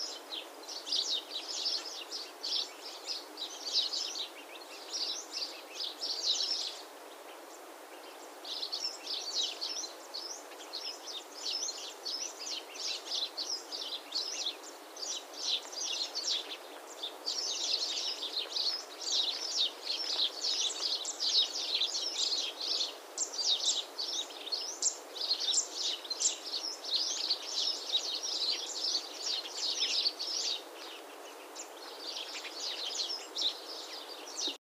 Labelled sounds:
Spanish Sparrow (Passer hispaniolensis)
- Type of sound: call